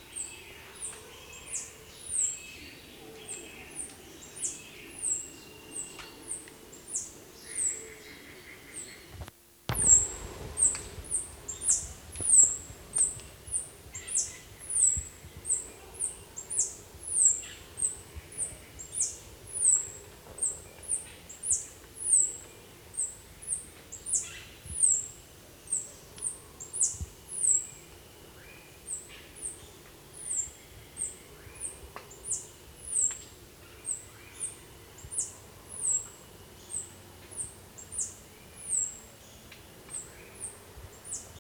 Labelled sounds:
Sierra Nevada Brushfinch (Arremon basilicus)
- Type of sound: song